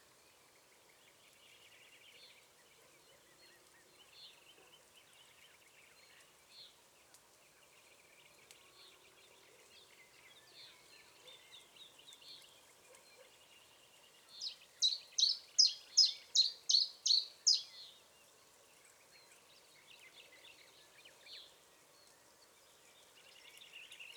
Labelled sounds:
Common Chiffchaff (Phylloscopus collybita)
- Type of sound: song